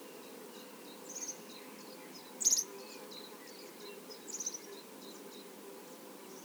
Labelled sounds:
European Serin (Serinus serinus)
- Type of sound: flight call
- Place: Kerlouan, France
- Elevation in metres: 10
- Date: 2023-05-15 07:00
- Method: in the hand